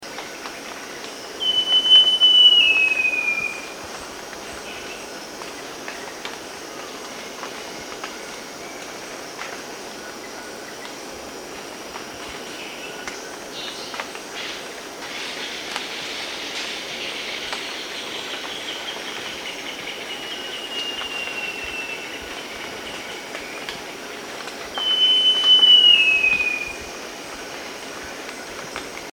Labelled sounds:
Great Jacamar (Jacamerops aureus)
- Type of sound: song
- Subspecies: ridgwayi
- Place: Novo Progresso, State of Pará, Brazil
- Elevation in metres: 260
- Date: 2019-06-18 06:30